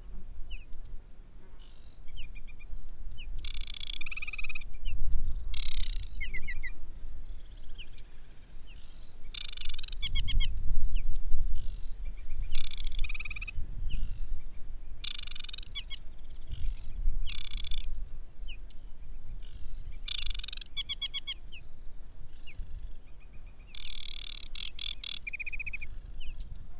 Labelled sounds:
Aquatic Warbler (Acrocephalus paludicola)
- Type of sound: song